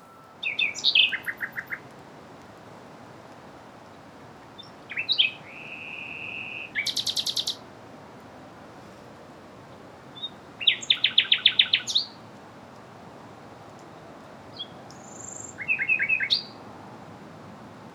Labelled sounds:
Common Nightingale (Luscinia megarhynchos)
- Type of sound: song
- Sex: male
- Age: adult
- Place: Uppsala, Uppsala, Uppsala län, Sweden
- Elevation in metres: 30
- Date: 2021-05-15 00:00